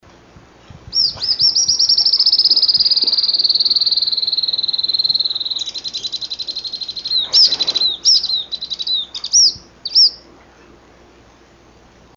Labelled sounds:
Grey Elaenia (Myiopagis caniceps)
- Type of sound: song
- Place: Barbalha, Chapado do Araripe, south of Ceará State., Brazil
- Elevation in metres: 700
- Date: 2004-08-18